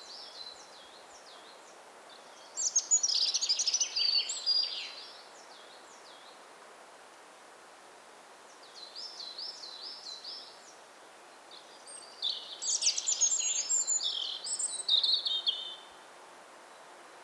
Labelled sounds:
European Robin (Erithacus rubecula)
- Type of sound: song